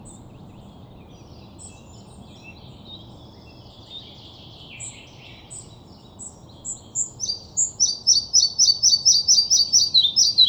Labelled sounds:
Red-breasted Flycatcher (Ficedula parva)
- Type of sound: song
- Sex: male
- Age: nestling
- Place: Värnamo Municipality, Jonkoping County, Sweden
- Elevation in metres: 170
- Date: 2023-05-26 07:00
- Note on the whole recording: Beech forest close to a small stream